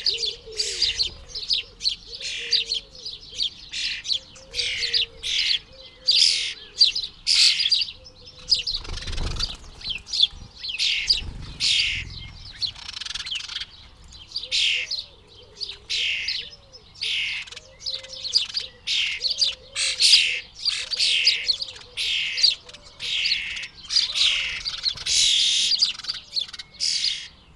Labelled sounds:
Common Starling (Sturnus vulgaris)